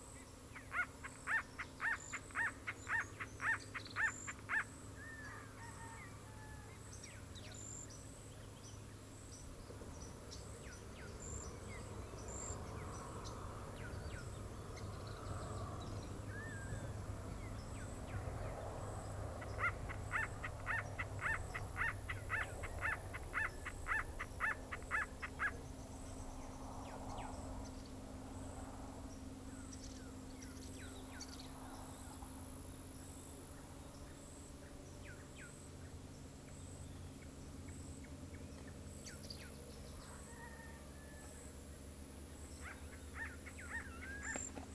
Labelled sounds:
Rio Branco Antbird (Cercomacra carbonaria)
- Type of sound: song